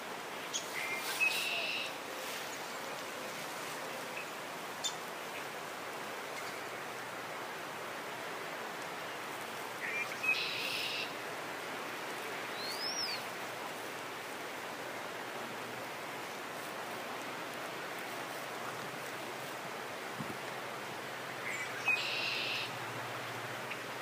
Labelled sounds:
Red-winged Blackbird (Agelaius phoeniceus)
- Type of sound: call, song
- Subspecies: phoeniceus
- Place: Croton Point Park, Croton-on-Hudson, Westchester County, New York, United States
- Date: 2016-02-20 15:00